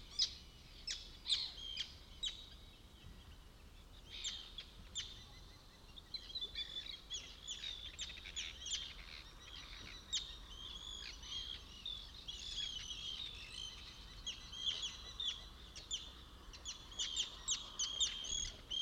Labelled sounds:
Arctic Tern (Sterna paradisaea)